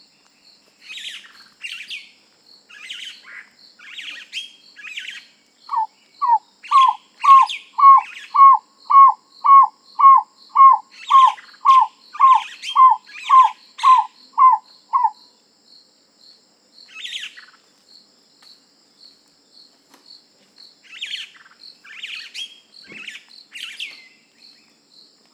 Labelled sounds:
African Barred Owlet (Glaucidium capense)
- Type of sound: song